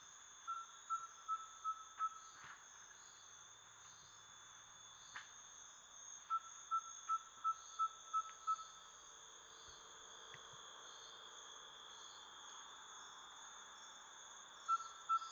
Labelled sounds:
Colima Pygmy Owl (Glaucidium palmarum)
- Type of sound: song
- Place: Barra Copalita, Santa María Huatulco, Oaxaca, Mexico
- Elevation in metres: 110
- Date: 2021-11-30 19:30